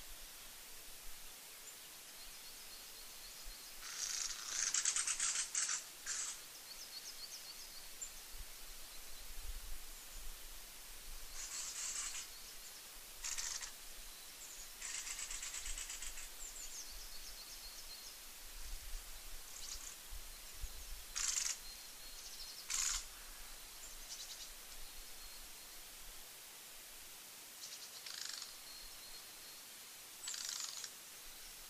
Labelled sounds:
Mistle Thrush (Turdus viscivorus)